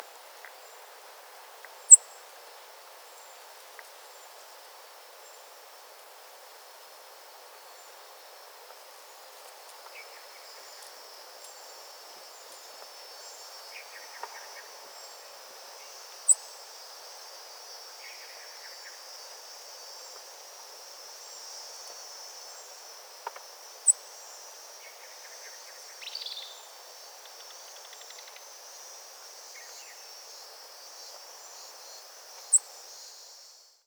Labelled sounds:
Buff-bridled Inca Finch (Incaspiza laeta)
- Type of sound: call
- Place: Balsas District (near Balsas), Chachapoyas Province, Amazonas, Peru
- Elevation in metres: 1000
- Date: 2023-12-03 09:00